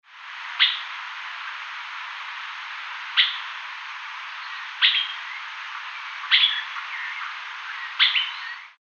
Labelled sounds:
Streaked Flycatcher (Myiodynastes maculatus)
- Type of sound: song
- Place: Otamendi, Campana, Buenos Aires, Argentina
- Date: 2001-11-22